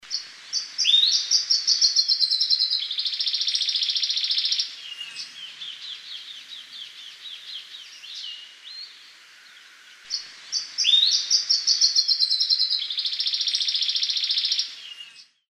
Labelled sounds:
Knysna Warbler (Bradypterus sylvaticus)
- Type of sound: song
- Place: Grootvaderbosch Nature reserve, Western Cape, South Africa
- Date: 2017-09-28 10:00